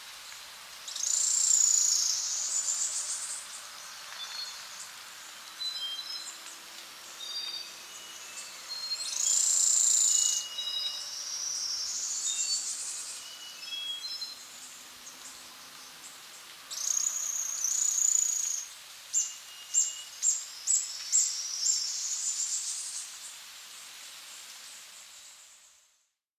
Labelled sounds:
Spotted Barbtail (Premnoplex brunnescens)